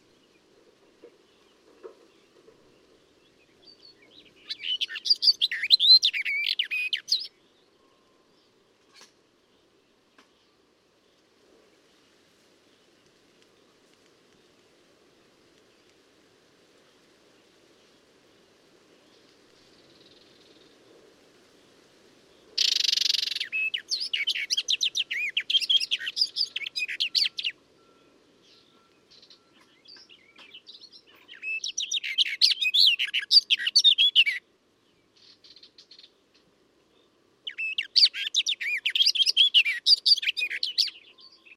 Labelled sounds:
Barred Warbler (Curruca nisoria)
- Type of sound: song